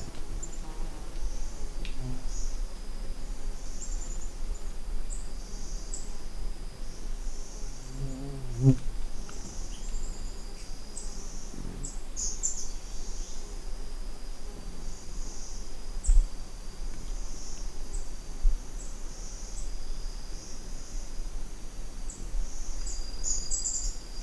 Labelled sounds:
Roraiman Flycatcher (Myiophobus roraimae)
- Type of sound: song